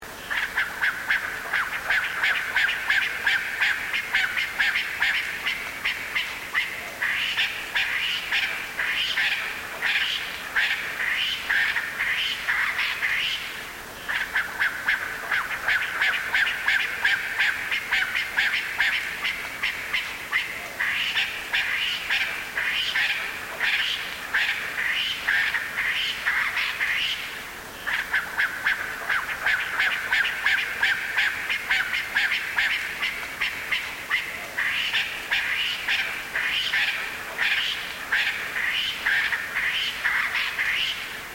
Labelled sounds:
Scaly Spurfowl (Pternistis squamatus)
- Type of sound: Call
- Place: Ndundulu, Udzungwa Mts, Iringa Region, Tanzania
- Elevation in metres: 1880
- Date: 2007-03-27 05:56
- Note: Two birds and with two different types of call - both very common. Repeated twice